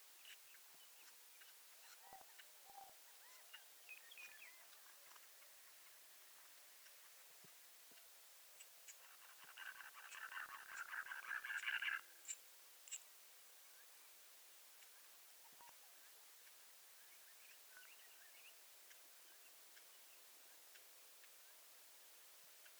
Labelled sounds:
Cactus Wren (Campylorhynchus brunneicapillus)